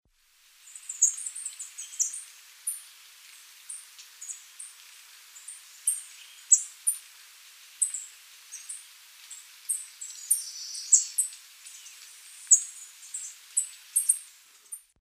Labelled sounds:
Blue-winged Mountain Tanager (Anisognathus somptuosus)
- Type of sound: call
- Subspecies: cyanopterus
- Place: Pichincha: Tandayapa ridge 3 km SSW Tandayapa, Ecuador
- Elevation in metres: 2100